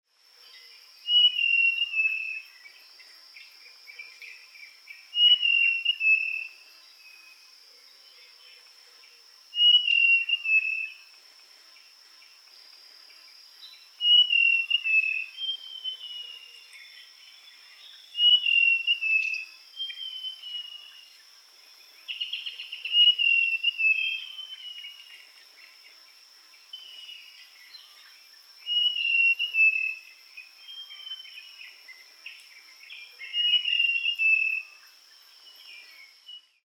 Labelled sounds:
Grey-throated Tit-Flycatcher (Myioparus griseigularis)
- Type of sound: song
- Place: Buhoma, Bwindi Impenetrable Forest, Uganda
- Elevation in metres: 1500
- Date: 2015-03-01 11:41
- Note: Two individuals singing. Habitat: secondary evergreen forest, primary evergreen forest